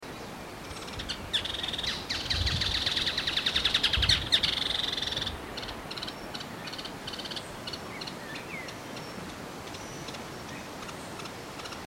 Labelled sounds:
Striated Softtail (Thripophaga macroura)
- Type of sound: duet, song
- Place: Boa Nova, Wet Forest, state of Bahia, Brazil
- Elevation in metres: 760
- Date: 2005-10-05 7:30